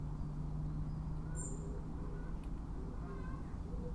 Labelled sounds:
Canada Goose (Branta canadensis)
- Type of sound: flight call
- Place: Great Britain (near London), Greater London, England, United Kingdom
- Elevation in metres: 70
- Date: 2020-08-18 00:00